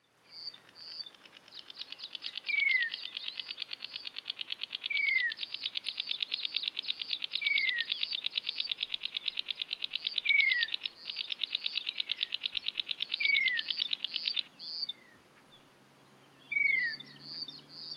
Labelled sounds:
Brown Bush Warbler (Locustella luteoventris)
- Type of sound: song
- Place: Phou Kao Lak - Kasi Viewpoint Area, Vientiane Province, Laos
- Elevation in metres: 1900
- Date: 2024-04-13 06:30
- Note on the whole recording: One of two birds singing in the area; 2nd Lao record (previous record is of several singing ind. on the Bolaven plateau in the far south) and major range extension. In response to playback, this bird would fly up, coming out of cover to investigate, and briefly sing while in flight